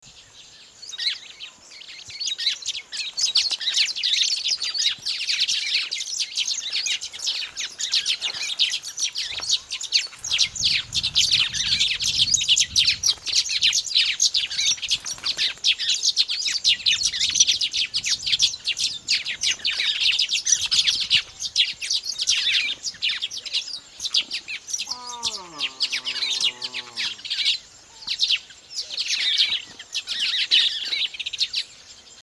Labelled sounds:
Shelley's Sparrow (Passer shelleyi)
- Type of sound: call
- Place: Lambwe East, Homa Bay County, Kenya
- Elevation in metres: 1200
- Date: 2020-03-06 11:00